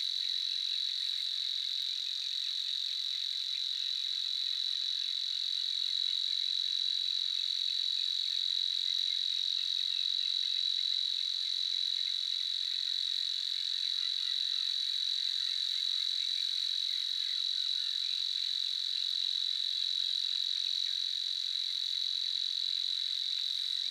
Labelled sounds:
Savi's Warbler (Locustella luscinioides)
- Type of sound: song